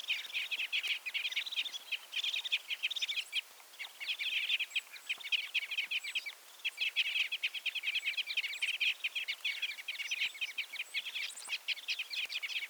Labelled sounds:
Red Crossbill (Loxia curvirostra)